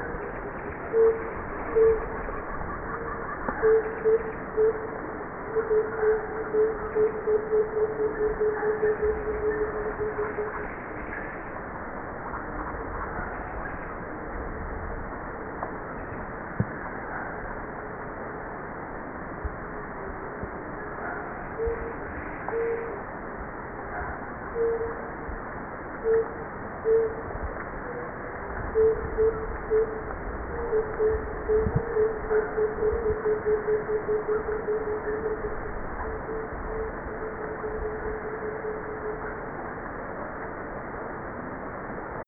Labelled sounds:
Tambourine Dove (Turtur tympanistria)
- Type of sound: song